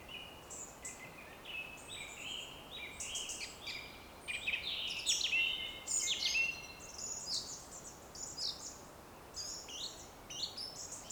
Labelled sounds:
Song Thrush (Turdus philomelos)
- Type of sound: song